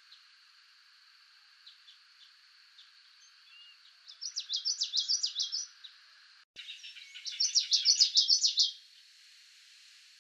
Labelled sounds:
Common Yellowthroat (Geothlypis trichas)